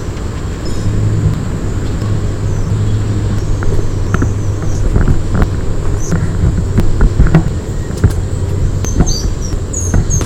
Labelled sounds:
Scaly-breasted Hummingbird (Phaeochroa cuvierii)
- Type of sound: song